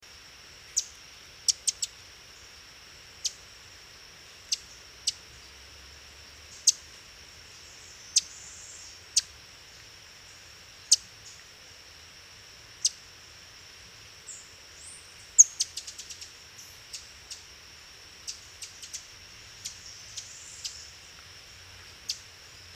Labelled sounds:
Blue-browed Tanager (Tangara cyanotis)
- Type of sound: call
- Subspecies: lutleyi
- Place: Cascada de San Rafael, Napo, Ecuador
- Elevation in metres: 1300
- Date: 2010-08-25 10:20